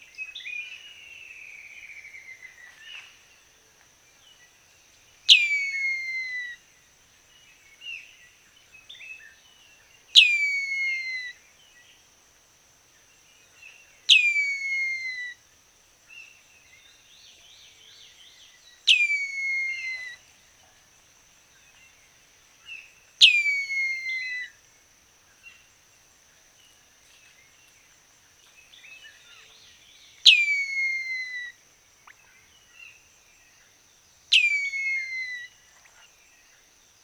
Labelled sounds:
Flammulated Flycatcher (Ramphotrigon flammulatum)
- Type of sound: call